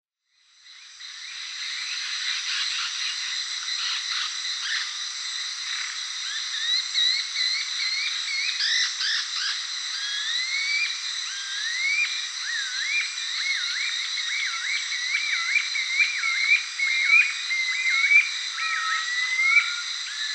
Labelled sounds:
Spotted Puffbird (Bucco tamatia)
- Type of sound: song
- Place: Santa Rita, Río Yavarí, Loreto, Peru
- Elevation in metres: 80
- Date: 2010-08-11 18:00